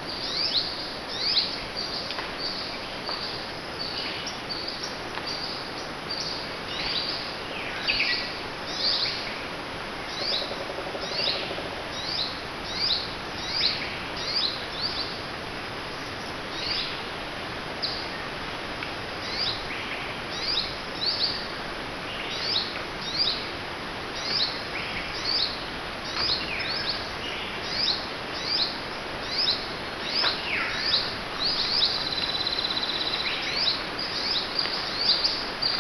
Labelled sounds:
Olive-backed Sunbird (Cinnyris jugularis)